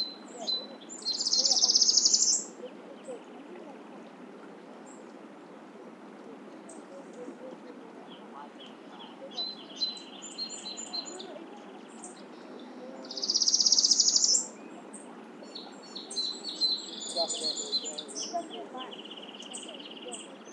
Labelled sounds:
Northern Parula (Setophaga americana)
- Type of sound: song